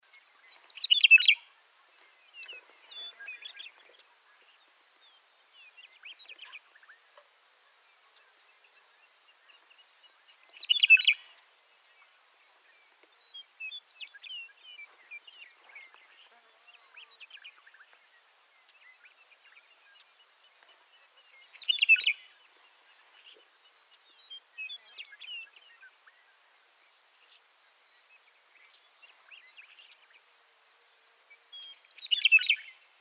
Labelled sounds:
Western Meadowlark (Sturnella neglecta)
- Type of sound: song
- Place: Grasslands National Park of Canada (near Val Marie), Division No. 4, Saskatchewan, Canada
- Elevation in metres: 800
- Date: 2014-06-06 20:44